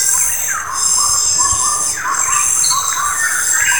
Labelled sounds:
Chestnut-rumped Babbler (Stachyris maculata)
- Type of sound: song
- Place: Johor (near Mersing), Johor, Malaysia
- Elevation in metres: 0
- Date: 2017-08-19 07:46